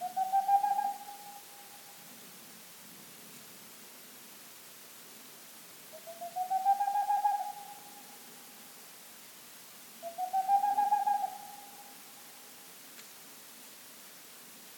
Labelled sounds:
Boreal Owl (Aegolius funereus)
- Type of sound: song